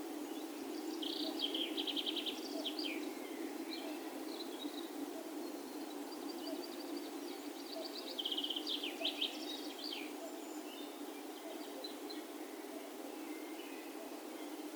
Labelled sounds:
European Robin (Erithacus rubecula)
- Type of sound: song